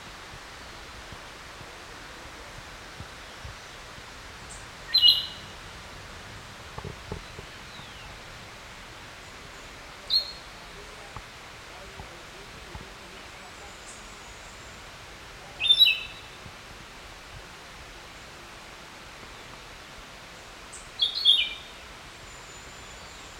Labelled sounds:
Andean Solitaire (Myadestes ralloides)
- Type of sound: song